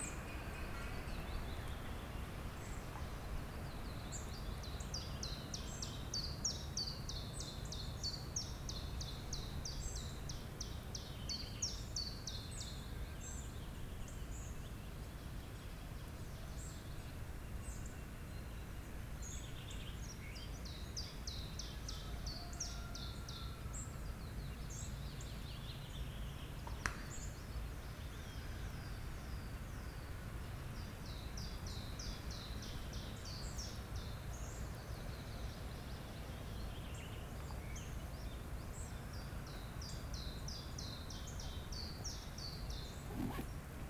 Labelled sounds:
Common Chiffchaff (Phylloscopus collybita)
- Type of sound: song